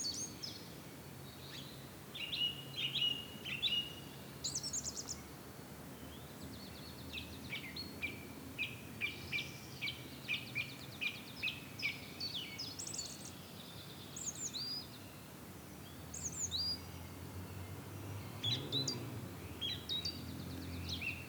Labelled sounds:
Song Thrush (Turdus philomelos)
- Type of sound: song